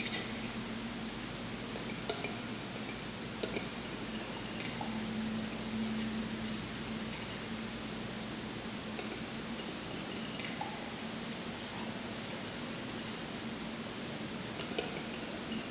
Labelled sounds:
Western Capercaillie (Tetrao urogallus)
- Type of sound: song